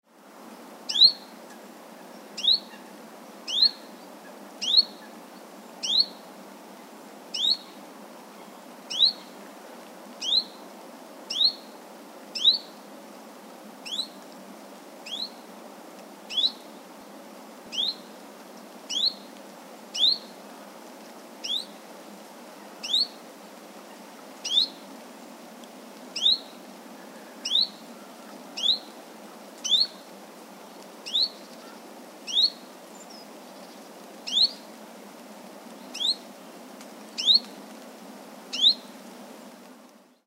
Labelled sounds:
Common Chiffchaff (Phylloscopus collybita)
- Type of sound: call
- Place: Prinsenweg k33, Meijendel, Wassenaar, ZH, Netherlands
- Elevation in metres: 4
- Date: 2011-08-18 07:05